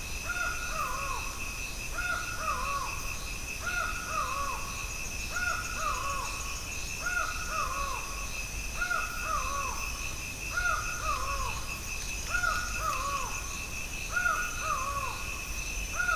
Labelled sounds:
Laughing Falcon (Herpetotheres cachinnans)
- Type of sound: song